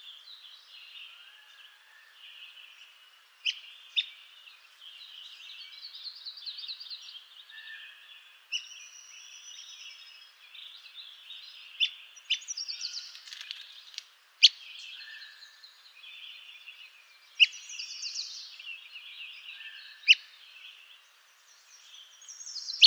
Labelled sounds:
Willow Flycatcher (Empidonax traillii)
- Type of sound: call